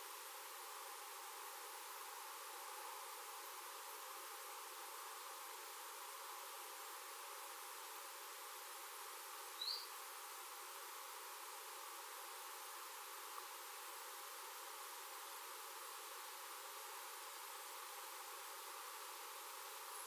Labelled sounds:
Common Chiffchaff (Phylloscopus collybita)
- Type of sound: call